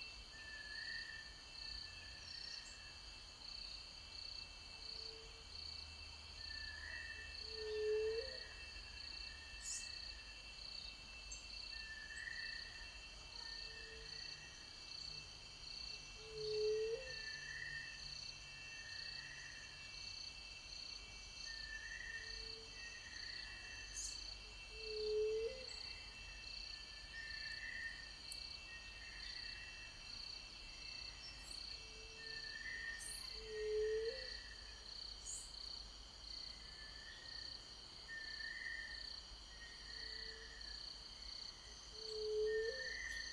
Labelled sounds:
White-tipped Dove (Leptotila verreauxi)
- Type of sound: song